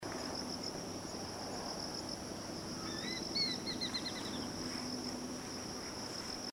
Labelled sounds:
Besra (Accipiter virgatus)
- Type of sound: call, flight call
- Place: Guantouling, Beihai, Guangxi, China
- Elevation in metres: 120
- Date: 2023-09-10 8:48